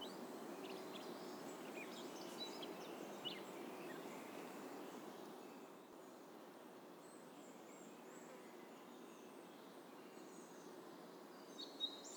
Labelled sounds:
Eurasian Blackcap (Sylvia atricapilla)